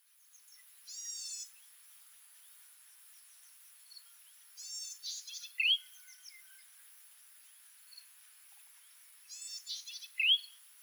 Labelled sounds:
Golden-headed Cisticola (Cisticola exilis)
- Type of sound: call, song
- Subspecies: equicaudatus
- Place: That Luang Tai, Vientiane Prefecture, Laos
- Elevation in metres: 170
- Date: 2020-05-17 08:00